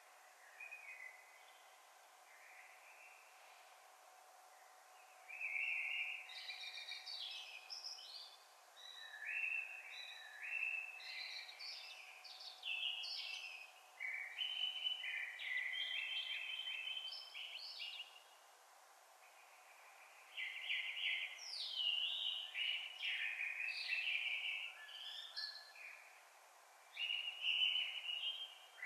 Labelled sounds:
Chinese Blackbird (Turdus mandarinus)